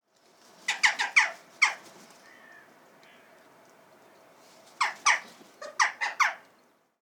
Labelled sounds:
Western Jackdaw (Coloeus monedula)
- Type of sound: call
- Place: Cordes-sur-Ciel, Tarn, Occitanie, France
- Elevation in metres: 280
- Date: 2022-01-22 10:35
- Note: High-pass filtered. m10 + aom5024 esm